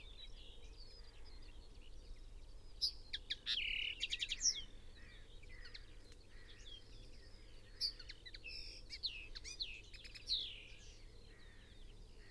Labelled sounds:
Common Linnet (Linaria cannabina)